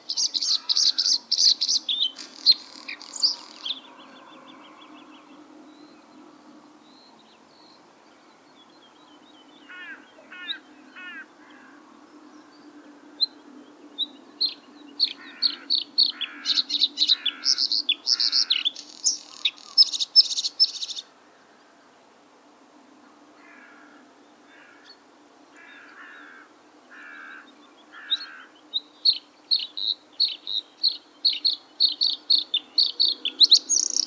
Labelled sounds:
Bluethroat (Luscinia svecica)
- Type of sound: song